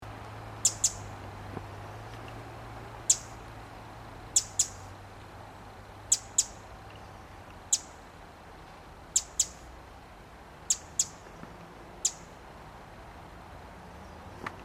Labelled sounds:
Pacific Wren (Troglodytes pacificus)
- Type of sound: call
- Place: Arcata, Humboldt County, California, United States
- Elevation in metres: 20
- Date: 2016-09-07 09:30